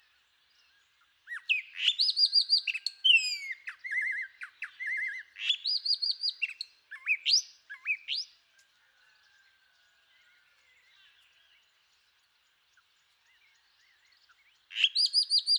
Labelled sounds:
Blue Mockingbird (Melanotis caerulescens)
- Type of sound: aberrant, imitation, song, mimicry/imitation
- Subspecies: caerulescens
- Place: San agustin Etla, Pequeña colina, Mexico
- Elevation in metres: 1700
- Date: 2021-04-08 07:00